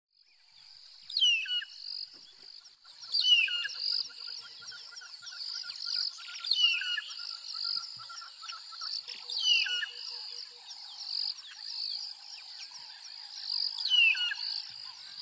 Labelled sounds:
Magpie Shrike (Urolestes melanoleucus)